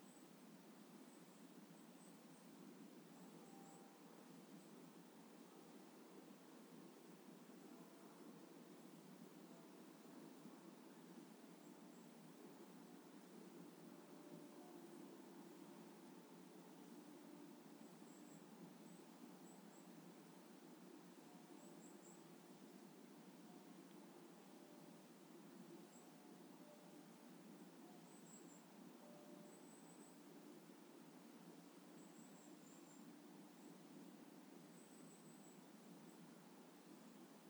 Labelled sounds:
Goldcrest (Regulus regulus)
- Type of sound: call